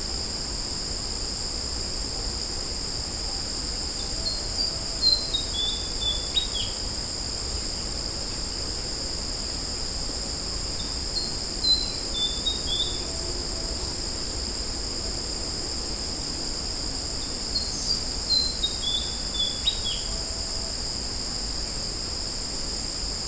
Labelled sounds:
White-throated Fantail (Rhipidura albicollis)
- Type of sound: song